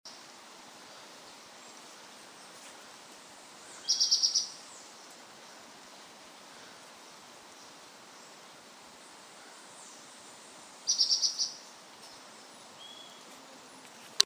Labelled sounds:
Orange-bellied Euphonia (Euphonia xanthogaster)
- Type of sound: call
- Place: Brisas, Colombia
- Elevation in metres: 1400
- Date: 2021-11-02 16:00